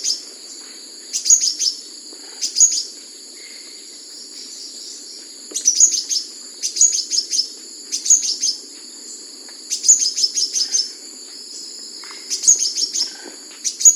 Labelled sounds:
Crimson Sunbird (Aethopyga siparaja)
- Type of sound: song